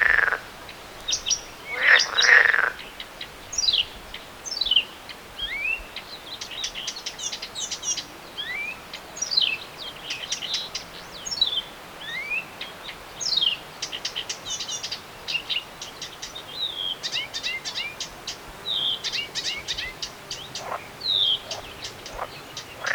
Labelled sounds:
Blyth's Reed Warbler (Acrocephalus dumetorum)
- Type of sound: song